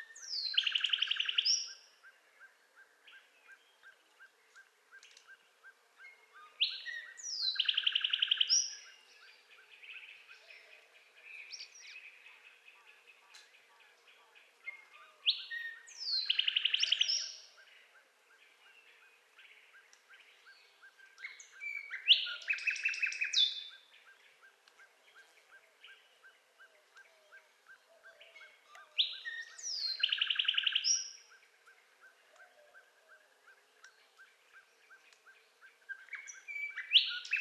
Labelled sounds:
Sinaloa Wren (Thryophilus sinaloa)
- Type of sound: song